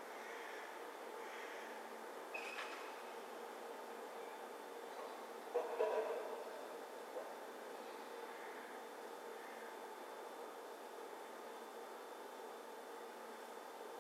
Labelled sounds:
Hooded Crow (Corvus cornix)